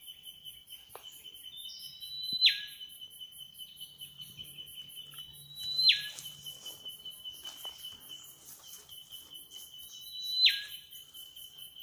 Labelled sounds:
Rufous Whistler (Pachycephala rufiventris)
- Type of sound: song